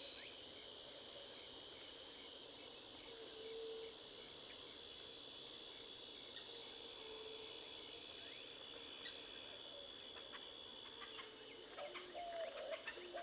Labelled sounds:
Golden-fronted Woodpecker (Melanerpes aurifrons)
- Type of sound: call